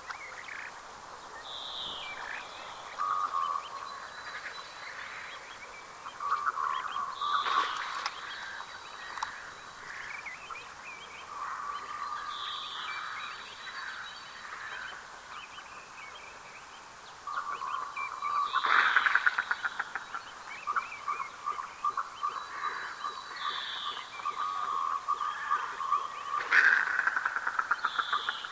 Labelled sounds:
Common Merganser (Mergus merganser)
- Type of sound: song